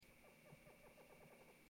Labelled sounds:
Balsas Screech Owl (Megascops seductus)
- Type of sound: song
- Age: adult
- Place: Rancho Tierra Colorada, Mexico
- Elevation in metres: 800
- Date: 2021-11-16 22:30